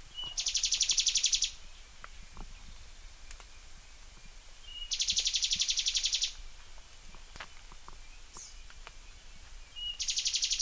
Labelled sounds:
Cinnamon Bracken Warbler (Bradypterus cinnamomeus)
- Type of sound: song